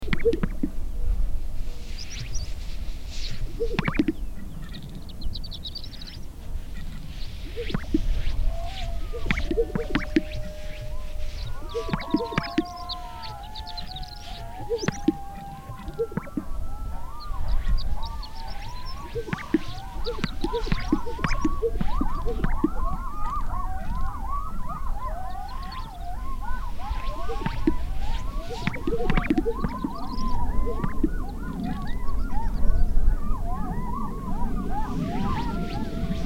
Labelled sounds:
Sage Grouse (Centrocercus urophasianus)
- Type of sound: song
- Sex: male
- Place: Grouse lek, Jackson County, Colorado, United States
- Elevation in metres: 2600
- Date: 2015-04-25 07:10